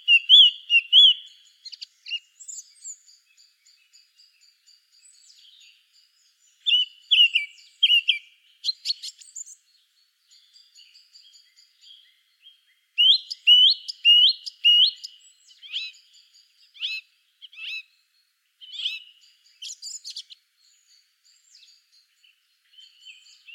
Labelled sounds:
Song Thrush (Turdus philomelos)
- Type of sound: song